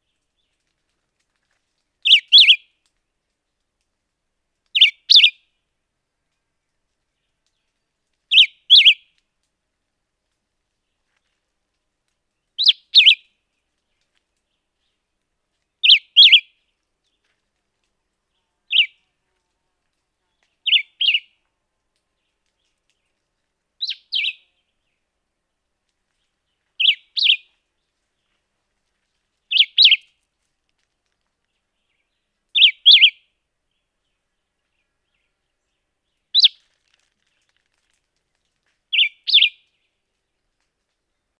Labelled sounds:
Black-whiskered Vireo (Vireo altiloquus)
- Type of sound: song